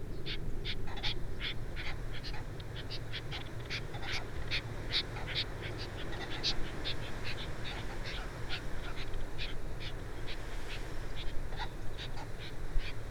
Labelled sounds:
Red-legged Partridge (Alectoris rufa)
- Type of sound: call